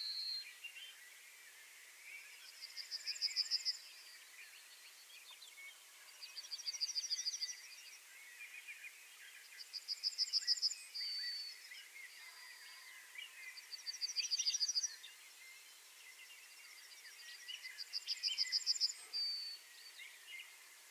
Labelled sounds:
Yellowhammer (Emberiza citrinella)
- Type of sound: song